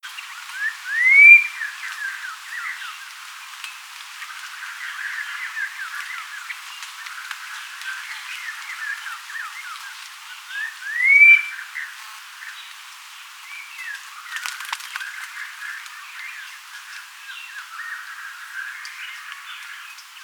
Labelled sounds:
Tanzanian Illadopsis (Illadopsis distans)
- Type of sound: song
- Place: Jozani Forest NP, Kusini, Unguja South Region, Tanzania
- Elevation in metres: 20
- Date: 2021-01-31 08:21